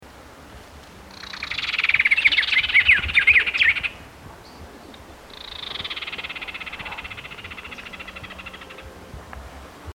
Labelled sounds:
White-rumped Tanager (Cypsnagra hirundinacea)
- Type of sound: song
- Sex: female, male
- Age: adult
- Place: Cuiabá, Mato Grosso, Brazil
- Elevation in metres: 750
- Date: 2020-11-11 08:00